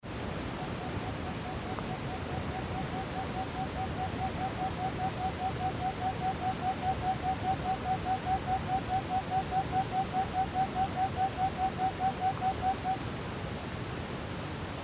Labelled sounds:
Rufescent Screech Owl (Megascops ingens)
- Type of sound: song
- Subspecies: ingens
- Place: Zamora-Chinchipe: Quebrada Christopher Parson, Reserva Tapichalaca, Ecuador
- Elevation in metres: 2100
- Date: 2004-02-06 02:45